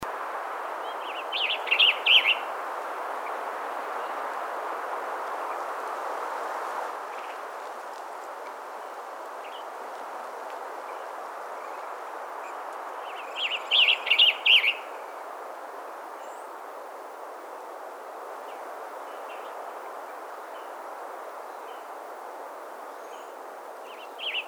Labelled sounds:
Western Tanager (Piranga ludoviciana)
- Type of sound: call, song
- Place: N side Mt Livermore, Davis Mts, TX, United States
- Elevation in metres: 1900
- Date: 2008-04-30 08:45
- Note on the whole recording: Natural song from male perched about 6m up. Ponderosa and madrone forest. Quiet 'whee?' calls (may have been from accompanying female), particularly at end